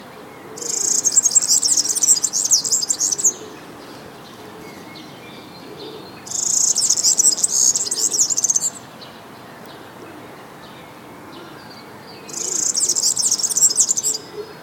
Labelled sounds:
European Serin (Serinus serinus)
- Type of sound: song
- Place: Vallikraavi (near Kuressaare), Saaremaa Parish, Saare maakond, Estonia
- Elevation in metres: 10
- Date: 2020-04-30 05:52
- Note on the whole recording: Somewhere in the roof of the old disused building